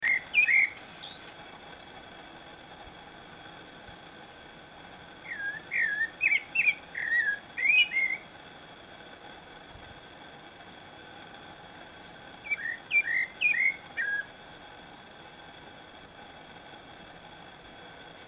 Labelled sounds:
Pale-breasted Thrush (Turdus leucomelas)
- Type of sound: song
- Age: adult
- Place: Atlantic Ocean, French Guiana
- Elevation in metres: -10
- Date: 2020-02-29 14:30